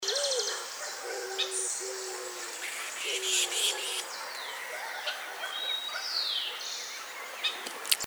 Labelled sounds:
Rufous-collared Sparrow (Zonotrichia capensis)
- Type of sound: call
- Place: Puembo, Distrito Metropolitano de Quito, Pichincha, Ecuador
- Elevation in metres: 2500
- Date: 2016-02-21 07:30
- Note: Natural aggressive chase notes from two birds as they moved through tree on hotel grounds